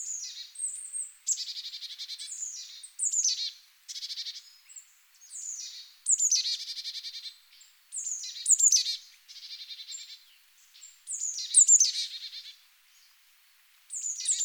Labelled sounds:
Carolina Chickadee (Poecile carolinensis)
- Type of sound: call